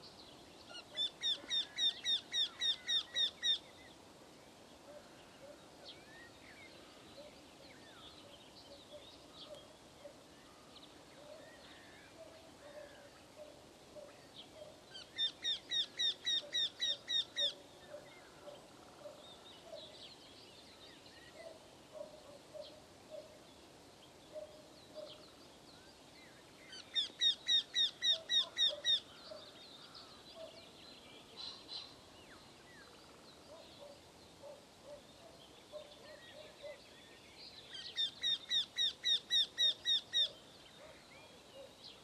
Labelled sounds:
Eurasian Wryneck (Jynx torquilla)
- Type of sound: song
- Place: Črna vas, Ljubljansko barje, Ljubljana, Slovenia
- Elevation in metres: 280
- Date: 2016-05-08 08:00